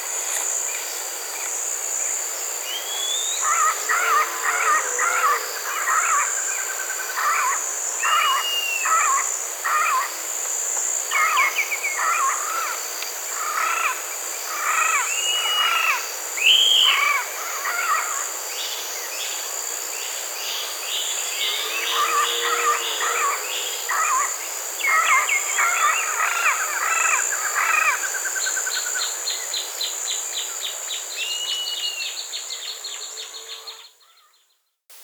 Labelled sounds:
Yellow-crowned Amazon (Amazona ochrocephala)
- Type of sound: flight call